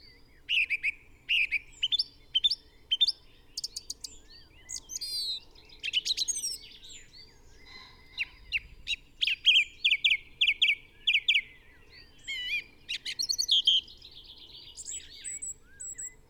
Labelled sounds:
Song Thrush (Turdus philomelos)
- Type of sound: song